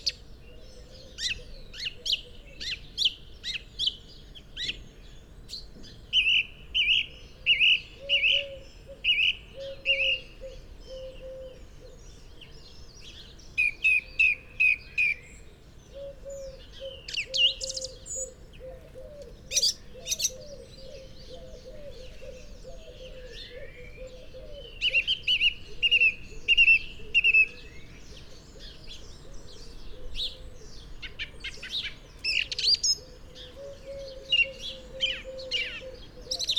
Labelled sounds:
Song Thrush (Turdus philomelos)
- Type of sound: song